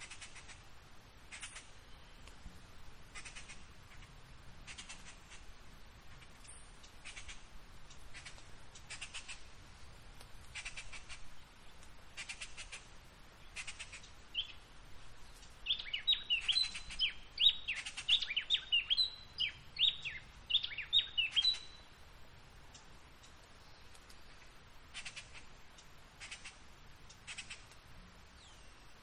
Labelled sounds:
Grey-breasted Wood Wren (Henicorhina leucophrys)
- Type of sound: song
- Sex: male
- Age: adult
- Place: Bosques de Atécuaro, Morelia, Michoacán, Mexico
- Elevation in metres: 2200
- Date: 2023-12-20 08:13
- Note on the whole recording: En un bosque de pino encino, la Henicorhina leucophrys estaba cantando cerca de un parche de flores y entre una mancha de vegetación densa a una distancia de 1 a 2 metros del suelo, poco después de que había cantado la H. leucophrys también cantaron unas 5 Campylorhynchus megalopterus